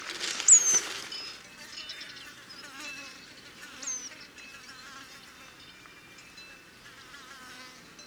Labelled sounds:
Red-throated Pipit (Anthus cervinus)
- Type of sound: flight call
- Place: Arrondissement de Bastia (near Rogliano), Haute-Corse, Corsica, France
- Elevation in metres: 10
- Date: 2023-05-05 09:00